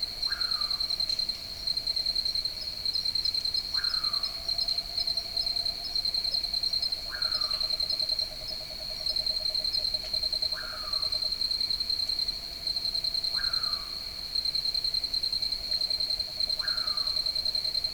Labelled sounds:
Ocellated Poorwill (Nyctiphrynus ocellatus)
- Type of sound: song